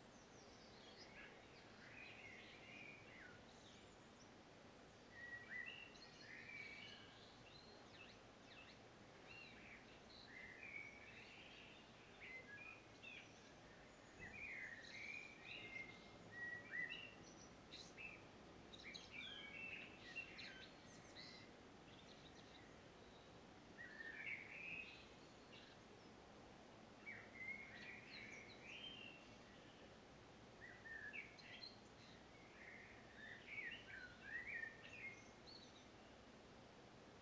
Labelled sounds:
Common Blackbird (Turdus merula)